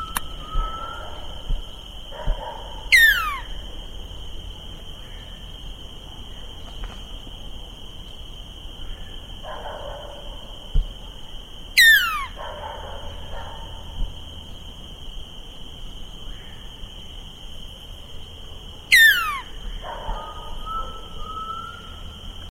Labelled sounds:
Buff-throated Woodcreeper (Xiphorhynchus guttatus)
- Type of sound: song